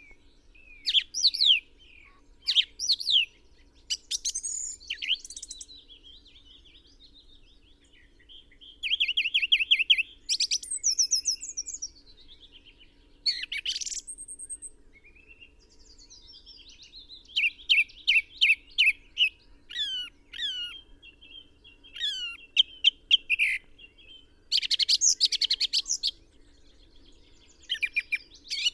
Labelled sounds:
Song Thrush (Turdus philomelos)
- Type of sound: song